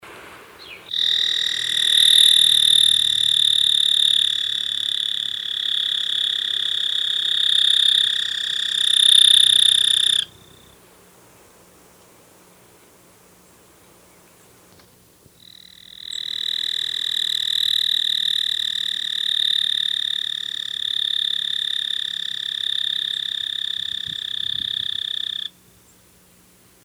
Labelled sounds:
Loja Tapaculo (Scytalopus androstictus)
- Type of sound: song, song after playback
- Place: Zamora-Chinchipe: Quebrada Calderón, upper Río Isimanchi, Cordillera Las Lagunillas, Ecuador
- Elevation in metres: 3150
- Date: 1992-11-08 6:00